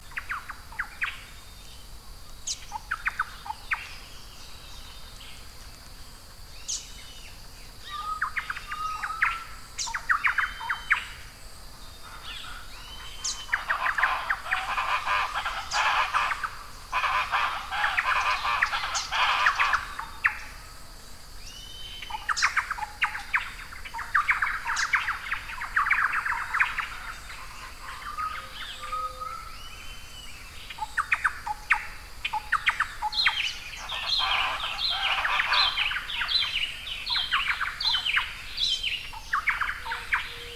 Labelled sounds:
Thrush-like Wren (Campylorhynchus turdinus)
- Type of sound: song
- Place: Pantanal, Porto Jofre area, Mato Grosso, Brazil
- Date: 2005-07-29 08:45
- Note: ID certainty 100%. (Archiv. tape 377 side A track 39 seq. A)